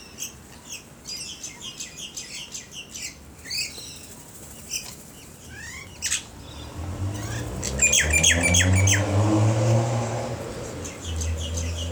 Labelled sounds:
Australian White Ibis (Threskiornis molucca)
- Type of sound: call